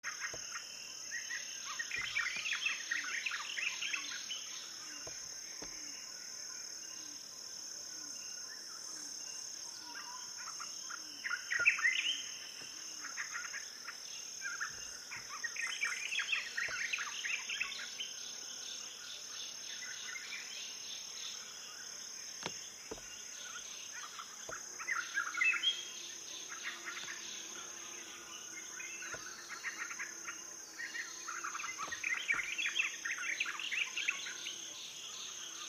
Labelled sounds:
Little Greenbul (Eurillas virens)
- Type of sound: call, song
- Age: adult
- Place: Quitexe, Quitexe, Uíge Province, Angola
- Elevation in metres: 850
- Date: 2019-09-29 06:30
- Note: is this a little greenbul? It sounds much faster and liquid... unaltered recording in heavily logged primary rainforest